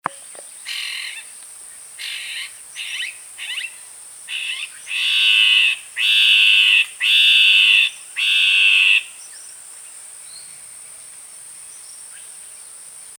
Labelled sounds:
Black-capped Donacobius (Donacobius atricapilla)
- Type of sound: call
- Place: Reserva Ecológica de Guapi Açu (REGUA), RJ, Brazil
- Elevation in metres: 30
- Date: 2017-08-24 12:30
- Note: In fairly dense grassy marsh vegetation about 30ft away. Same individual as XC384923, yet another call type